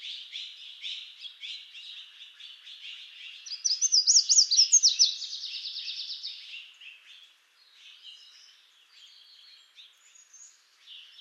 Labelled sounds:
Red-faced Warbler (Cardellina rubrifrons)
- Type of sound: song